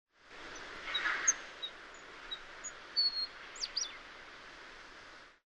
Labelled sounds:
Rufous Bristlebird (Dasyornis broadbenti)
- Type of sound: song
- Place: Point Addis, Victoria, Australia
- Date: 2023-10-13 07:00